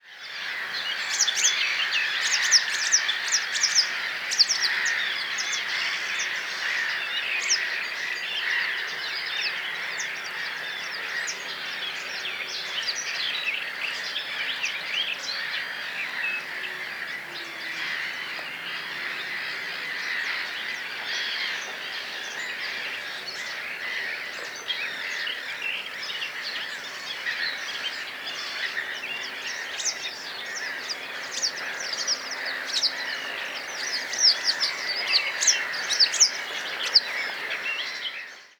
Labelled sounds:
Western Yellow Wagtail (Motacilla flava)
- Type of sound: call, flight call
- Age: adult
- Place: Rheindelta: Neuer Rhein Mündung, Lagune, Hard, Vorarlberg, Austria
- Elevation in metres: 400
- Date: 2021-05-12 13:15
- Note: flocks of Yellow Wagtails, on migration stop, all males I have seen are subsp. thunbergi